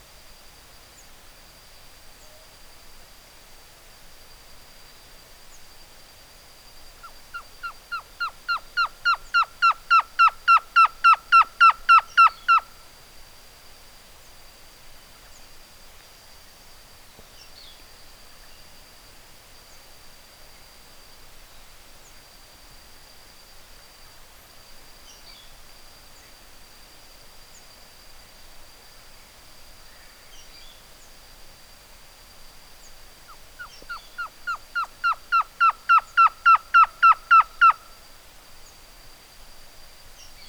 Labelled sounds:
Surucua Trogon (Trogon surrucura)
- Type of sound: song